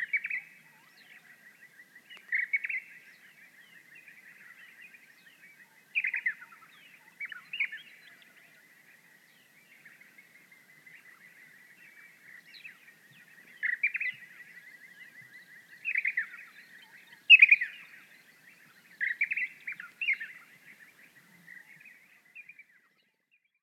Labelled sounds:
Singing Honeyeater (Gavicalis virescens)
- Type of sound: song